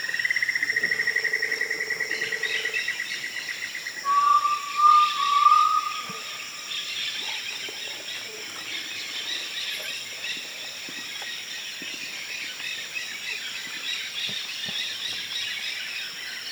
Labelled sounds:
Undulated Tinamou (Crypturellus undulatus)
- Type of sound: song